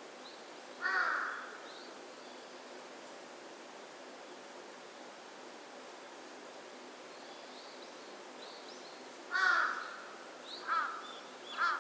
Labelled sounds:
Large-billed Crow (Corvus macrorhynchos)